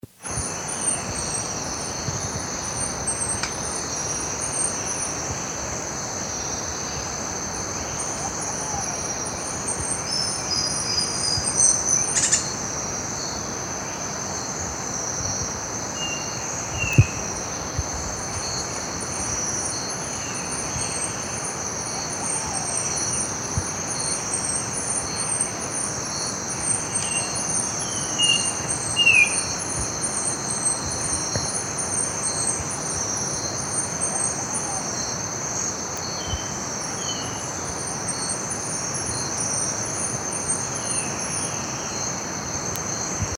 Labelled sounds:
Olive-striped Flycatcher (Mionectes olivaceus)
- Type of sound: song
- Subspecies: hederaceus
- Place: El Oro: Daucay, Ecuador
- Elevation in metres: 600
- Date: 1993-04-18 06:31